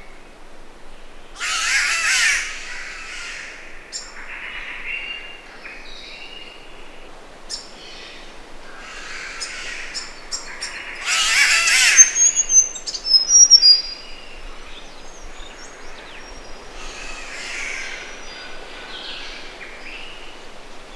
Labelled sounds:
Spotted Catbird (Ailuroedus maculosus)
- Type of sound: song